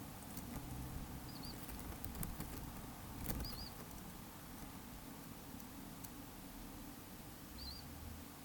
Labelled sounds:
Eurasian Coot (Fulica atra)
- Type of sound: nocturnal flight call
- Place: Great Britain (near Dunfermline), Fife, Scotland, United Kingdom
- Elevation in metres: 80
- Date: 2020-05-26 22:54
- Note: Previously thought to be Common Sandpiper but now thought to be coot giving variant squeak call